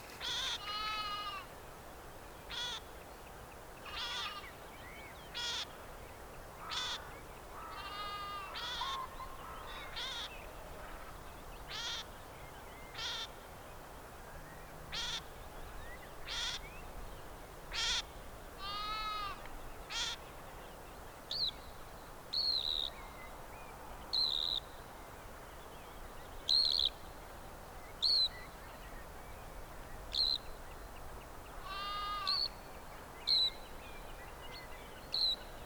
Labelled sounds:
Great Grey Shrike (Lanius excubitor)
- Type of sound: mimicry/imitation, song
- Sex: male
- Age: adult
- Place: Emsworthy, Dartmoor, Devon, England, United Kingdom
- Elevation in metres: 360
- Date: 2019-04-11 07:07
- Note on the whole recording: The track opens with the shrike mimicking a lamb followed immediately by the lamb itself. Carry on listening and the sound from the lamb becomes clearer at 0:07 and at 0:18. At 0:21 the shrike sounds as though it is mimicking a Dunlin (see XC281093). At 1:42 the shrike switches to another sound which may also be mimicry of a wader call ( e.g. Dunlin XC282219 especially at 5s, or Ringed Plover). The shrike changes sound again from 2:25 with snippets of the lamb mimicry too but this time more quietly as though the lamb is distant. From 3:27 the sound changes once more which is possibly mimicry of a wheatear (compare with my recording XC468546). There are some camera shutter sounds from 1:11 which are not the shrike! It appears to me that Great Grey Shrikes make a variety of odd sounds which resemble the calls of other species, but do not match them exactly. There is a paper that is worth reading on the subject of these shrikes using their sounds to attract potential prey (Singing For Your Supper: Acoustical Luring of Avian Prey by Northern Shrikes, E. Atkinson, 1997, The Condor 99: p203-206). Recorded on a clear, sunny and warm morning with an Olympus LS-12 and Sennheiser ME66 on a tripod. EQ adjusted below 600 Hz to reduce aircraft noise. Having looked at photographs that others took of this bird I concluded that it is a male based on dark lores and lack of pale patch at the base of the lower mandible. I also made other recordings of this bird: XC468570 XC468575 XC468577